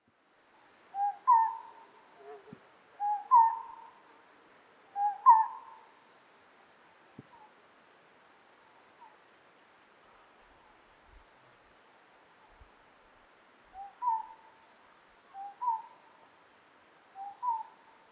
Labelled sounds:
Lineated Barbet (Psilopogon lineatus)
- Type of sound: song
- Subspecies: hodgsoni
- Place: Eld's Deer Reserve, Savannakhet, Laos
- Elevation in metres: 180
- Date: 2024-03-16 18:15
- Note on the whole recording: One of several birds singing at dusk